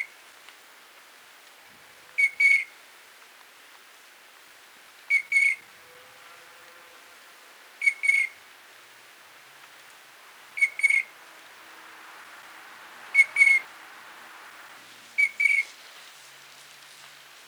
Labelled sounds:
Equatorial Antpitta (Grallaria saturata)
- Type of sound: song